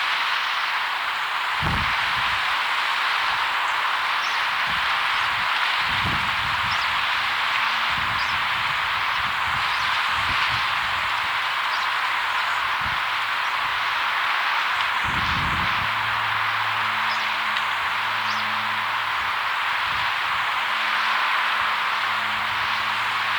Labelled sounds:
Greenish Warbler (Phylloscopus trochiloides)